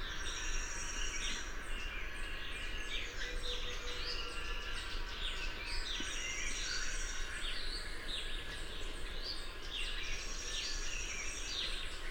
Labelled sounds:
Star-throated Antwren (Rhopias gularis)
- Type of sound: song